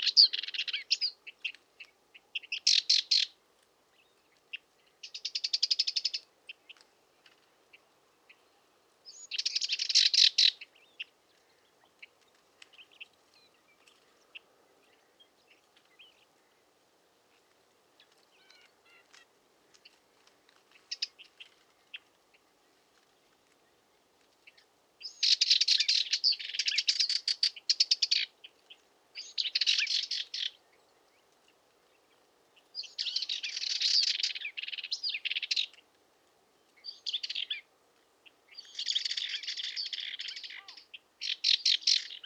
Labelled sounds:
Sardinian Warbler (Curruca melanocephala)